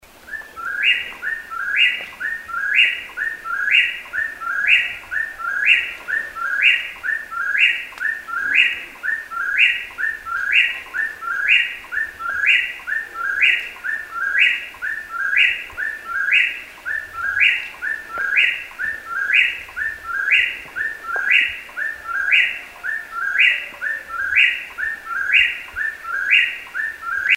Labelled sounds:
Eastern Whip-poor-will (Antrostomus vociferus)
- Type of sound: song
- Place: Foothills Parkway, Walland, Tennessee, United States
- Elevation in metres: 400
- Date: 2012-06-03